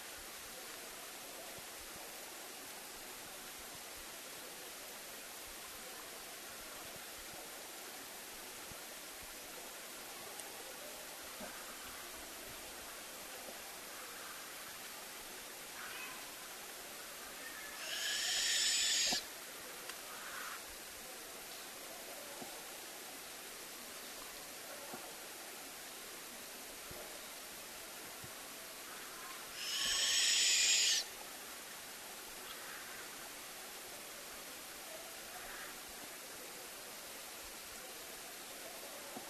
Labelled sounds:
American Barn Owl (Tyto furcata)
- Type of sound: wheeze
- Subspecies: tuidara
- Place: Reserva Nacional Altos de Lircay, VII Region., Chile
- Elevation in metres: 1500
- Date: 2008-02-08 22:00
- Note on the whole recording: Responded, along with Strix rufipes, to Bubo immitation